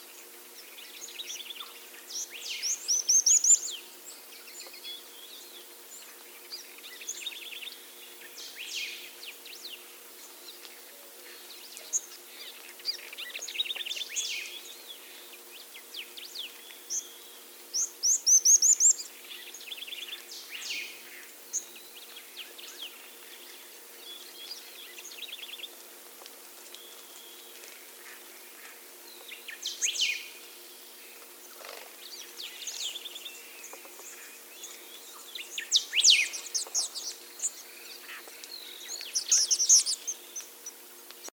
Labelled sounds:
Crowned Slaty Flycatcher (Griseotyrannus aurantioatrocristatus)